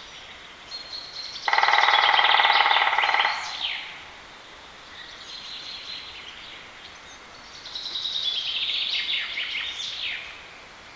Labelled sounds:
Lesser Spotted Woodpecker (Dryobates minor)
- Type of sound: drumming